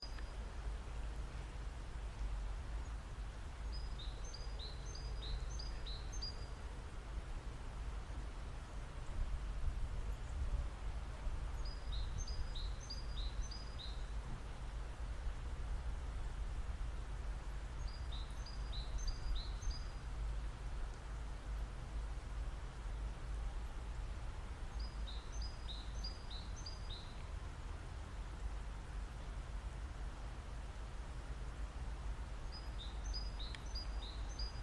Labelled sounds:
Great Tit (Parus major)
- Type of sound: song
- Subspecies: major
- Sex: male
- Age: adult
- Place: Gmina Kęty (near Kęty), Powiat oświęcimski, Małopolskie, Poland
- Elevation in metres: 280
- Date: 2022-02-02 13:50